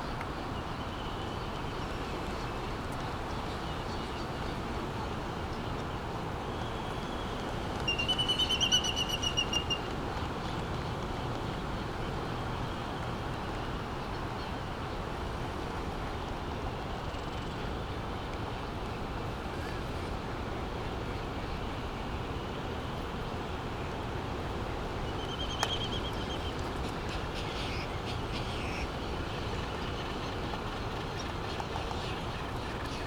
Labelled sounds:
Laysan Albatross (Phoebastria immutabilis)
- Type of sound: display